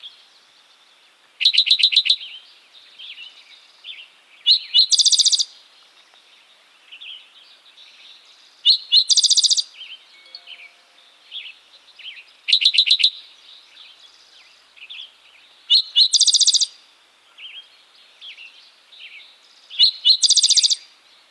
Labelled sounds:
Spotted Towhee (Pipilo maculatus)
- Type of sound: song
- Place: Spring Brook Trail, El Dorado Spgs, Boulder County, Colorado, United States
- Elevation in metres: 1800
- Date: 2017-06-18 05:07
- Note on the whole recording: A Spotted Towhee going off along the Fowler Trail. This is the same individual as in XC376224 and XC376226